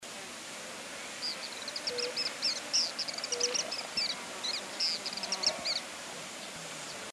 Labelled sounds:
Lesser Swallow-tailed Swift (Panyptila cayennensis)
- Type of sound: song
- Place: Rio Itaueiras, Estreito, Maranhão, Brazil
- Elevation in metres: 150
- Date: 2004-05-06 9:58
- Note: DCB 475-3A